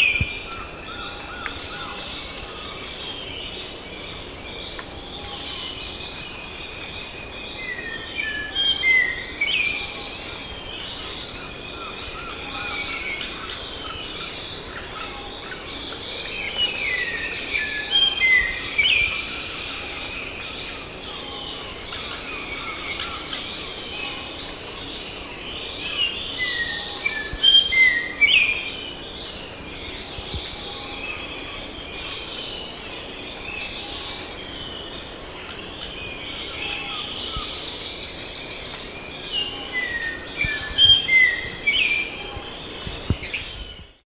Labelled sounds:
Red-crowned Ant Tanager (Habia rubica)
- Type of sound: song